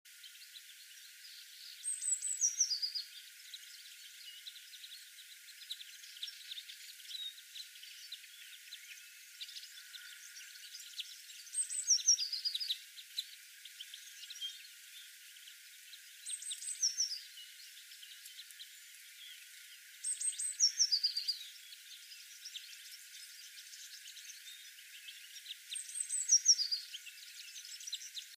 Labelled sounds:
Eurasian Blue Tit (Cyanistes caeruleus)
- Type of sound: song
- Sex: male
- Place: refugio de la serpiente, estepa, Sevilla, Andalucía, Spain
- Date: 2015-12-21